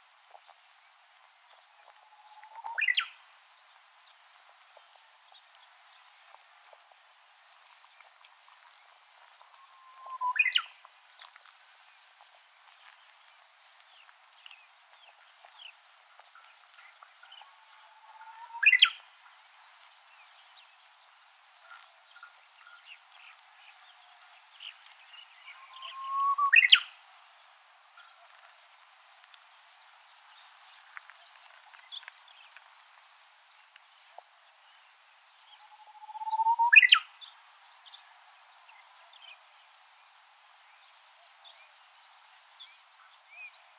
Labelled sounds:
Manchurian Bush Warbler (Horornis canturians)